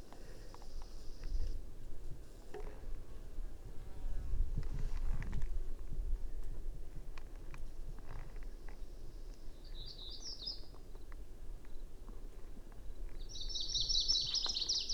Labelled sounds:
Virginia's Warbler (Leiothlypis virginiae)
- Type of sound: song